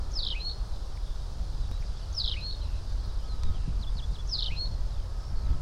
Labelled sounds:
Tawny Pipit (Anthus campestris)
- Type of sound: song
- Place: Gmina Tykocin (near Szafranki), białostocki, podlaskie, Poland
- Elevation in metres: 110
- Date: 2017-06-06 10:00
- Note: singing